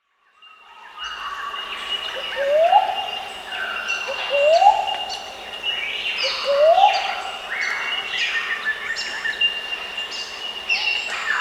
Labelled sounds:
Brown Cuckoo-Dove (Macropygia phasianella)
- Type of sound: call
- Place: Dharug National Park (near Gunderman), New South Wales, Australia
- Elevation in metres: 220
- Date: 2015-04-01 08:00